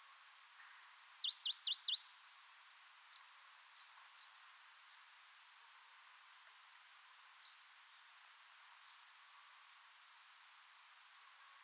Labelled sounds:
Dusky Warbler (Phylloscopus fuscatus)
- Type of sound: song
- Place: Baikal Ringing Station, Tankhoy, Irkutsk, Russian Federation
- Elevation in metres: 440
- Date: 2018-06-09 08:37